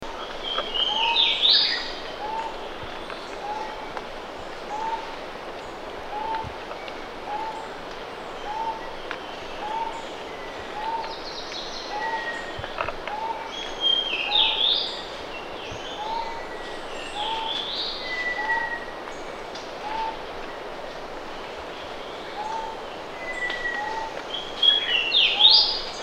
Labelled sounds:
Tody Motmot (Hylomanes momotula)
- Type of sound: song
- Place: Trail to Quetzel Camp, El Triunfo. start, Mexico
- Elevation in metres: 1650
- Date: 2015-03-15 07:13